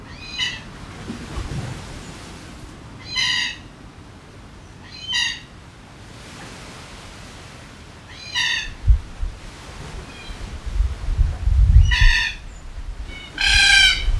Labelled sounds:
Red-tailed Black Cockatoo (Calyptorhynchus banksii)
- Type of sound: call, flight call, song
- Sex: female, male
- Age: adult
- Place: Machans Beach, Cairns Regional, Queensland, Australia
- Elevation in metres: 0
- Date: 2022-11-22 14:00
- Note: Small flock of cockatoos flying over and calling. Eventually landed in a tree at the waterfront. Near to the beach with crashing waves in the background. Sunny, hot, and humid